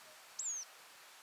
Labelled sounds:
Red-throated Pipit (Anthus cervinus)
- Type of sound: flight call
- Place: Arrondissement de Cherbourg (near Vicq-sur-Mer), Manche, Normandy, France
- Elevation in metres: 0
- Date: 2022-11-10 15:00